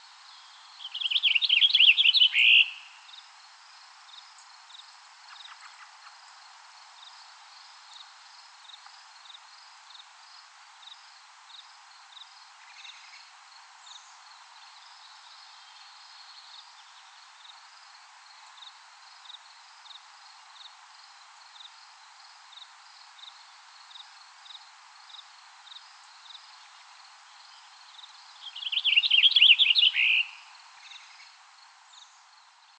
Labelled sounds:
Cassin's Finch (Haemorhous cassinii)
- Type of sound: song